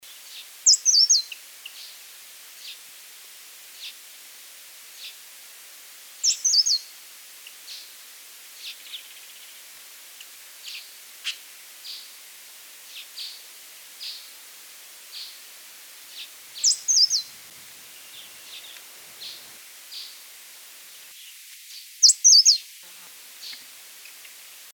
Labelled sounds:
Fairy Flycatcher (Stenostira scita)
- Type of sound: song
- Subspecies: scita
- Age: adult
- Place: Skitterykloof, South Africa
- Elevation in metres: 550
- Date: 2019-10-22 09:40